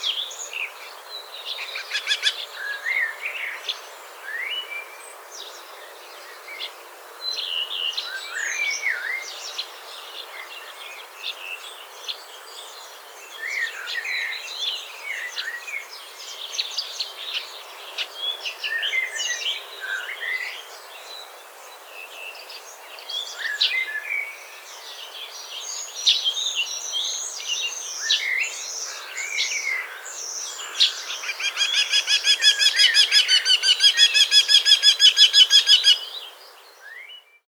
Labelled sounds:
Eurasian Wryneck (Jynx torquilla)
- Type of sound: song